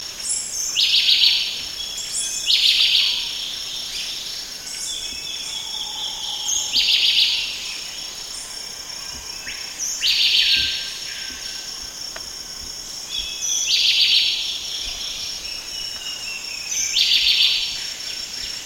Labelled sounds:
White-breasted Wood Wren (Henicorhina leucosticta)
- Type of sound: song
- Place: 'piste Armontabo', piste de Saut Maripa, Saint-Georges, French Guiana
- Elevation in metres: 90
- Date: 2019-01-27 08:30